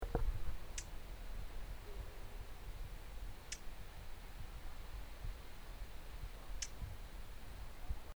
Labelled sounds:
Lesser Whitethroat (Curruca curruca)
- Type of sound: call
- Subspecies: curruca
- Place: Great Britain (near Caldecott), Leicestershire, England, United Kingdom
- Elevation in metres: 70
- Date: 2020-07-20 11:00
- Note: Calls from bird in hedgerow